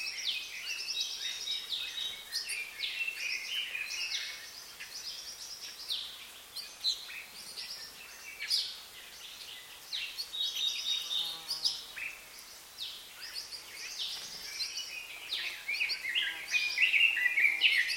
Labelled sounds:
Hawaii Creeper (Loxops mana)